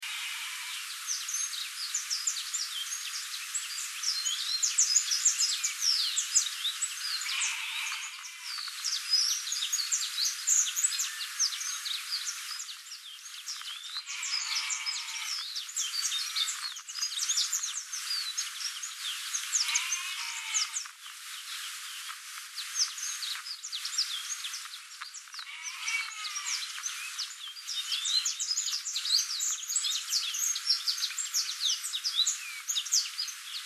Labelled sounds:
Western Citril (Crithagra frontalis)
- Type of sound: song
- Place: Gwassi Hills, Kenya
- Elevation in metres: 1900
- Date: 2014-11-03 07:00
- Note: Male birds photographed showed clear yellow forehead. A first record for Kenya